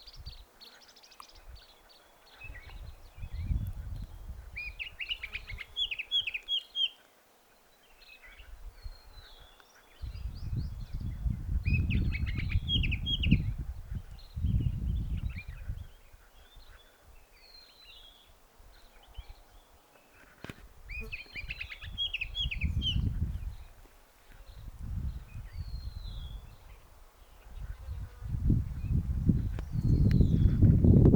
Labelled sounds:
Layard's Warbler (Curruca layardi)
- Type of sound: call